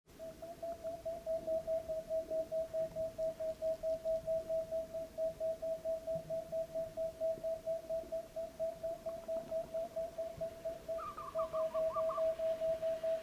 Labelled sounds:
Boreal Owl (Aegolius funereus)
- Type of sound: song, subsong
- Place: Gmina Giby (near Głęboki Bród), sejneński, Podlaskie, Poland
- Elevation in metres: 130
- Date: 2023-12-14 19:00